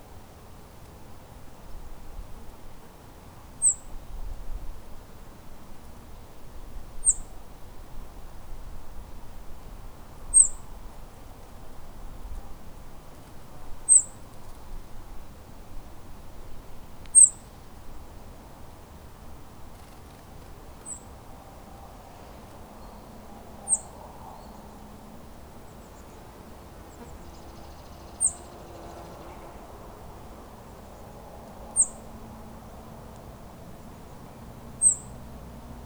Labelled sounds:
Rock Bunting (Emberiza cia)
- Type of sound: call